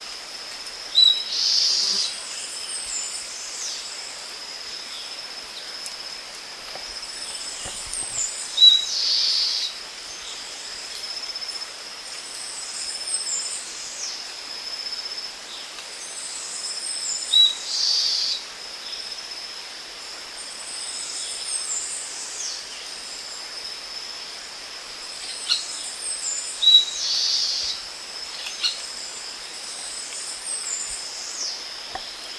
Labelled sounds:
Ochre-rumped Antbird (Drymophila ochropyga)
- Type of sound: song
- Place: Ilhabela, São Paulo, Brazil
- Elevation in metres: 190
- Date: 2013-12-19 06:30